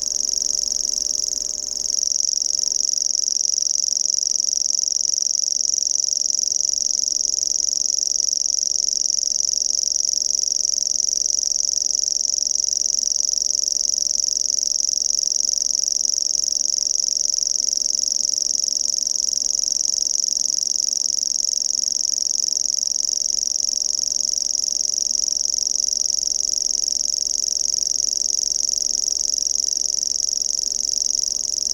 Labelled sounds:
Common Grasshopper Warbler (Locustella naevia)
- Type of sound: song